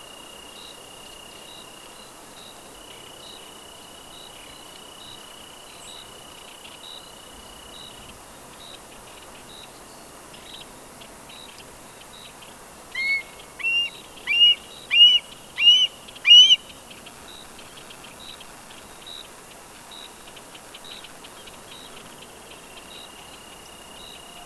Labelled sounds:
Red-tailed Hawk (Buteo jamaicensis)
- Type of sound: call